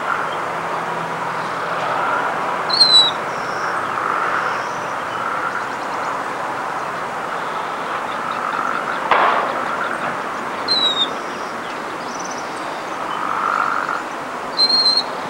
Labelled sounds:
Ecuadorian Rail (Rallus aequatorialis)
- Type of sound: call